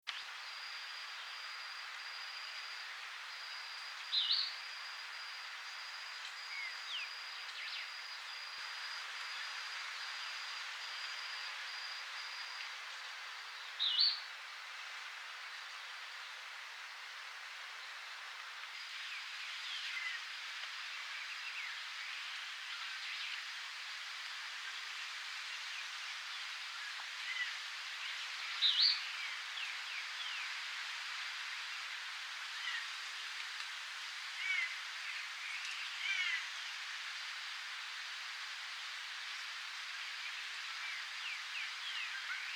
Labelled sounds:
Greenish Elaenia (Myiopagis viridicata)
- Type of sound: call
- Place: La Palma, Río Cuareim, Uruguay
- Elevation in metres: 100
- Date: 2011-11-08